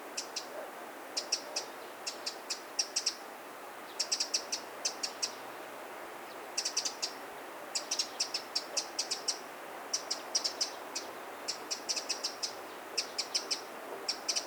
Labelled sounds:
Eurasian Wren (Troglodytes troglodytes)
- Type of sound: alarm call